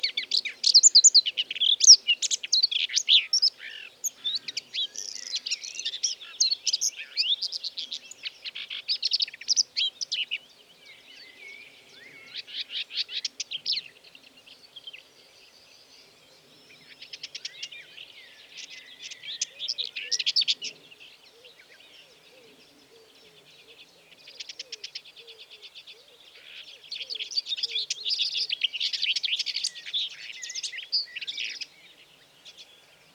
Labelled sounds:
Common Whitethroat (Curruca communis)
- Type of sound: song
- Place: Dithmarschen (near Heide), Schleswig-Holstein, Germany
- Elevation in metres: 0
- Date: 2019-06-05 19:30